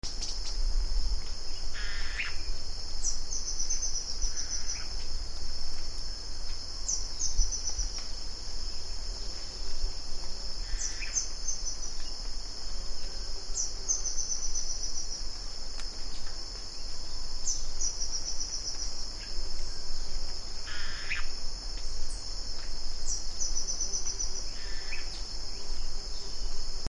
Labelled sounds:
White-crowned Manakin (Pseudopipra pipra)
- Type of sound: song
- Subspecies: coracina
- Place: Wildsumaco, 5km NW Guagua Sumaco, Napo, Ecuador
- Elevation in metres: 1450
- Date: 2007-12-22 11:00
- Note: Foothill birds sound very different from the lowland White-crowned Manakins indicating 2 species may be involved. (M. Lysinger quoted in Krabbe and Nilsson, Birds of Ecuador DVD)